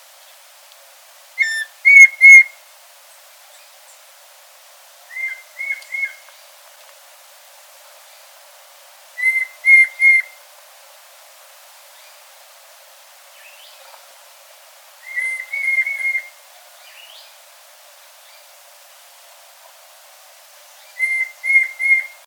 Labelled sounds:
White-bellied Antpitta (Grallaria hypoleuca)